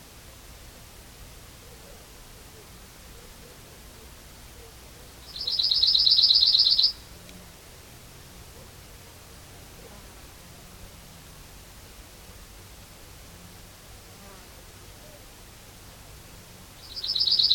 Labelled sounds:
Cirl Bunting (Emberiza cirlus)
- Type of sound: song